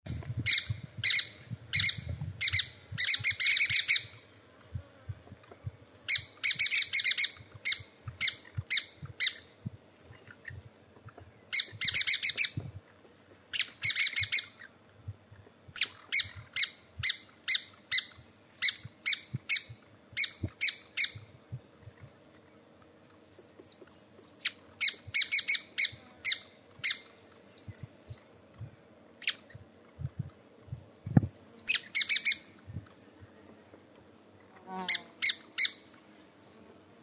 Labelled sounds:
Santarem Parakeet (Pyrrhura amazonum)
- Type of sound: song
- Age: adult
- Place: Fazenda Fartura, Santana do Araguaia, Pará, Brazil
- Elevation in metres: 200
- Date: 2022-05-25 07:00